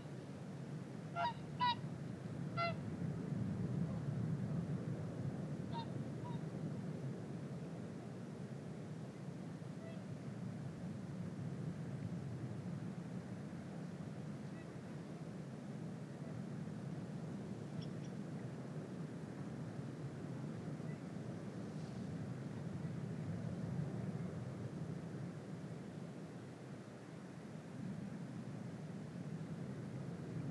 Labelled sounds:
Whooper Swan (Cygnus cygnus)
- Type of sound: flight call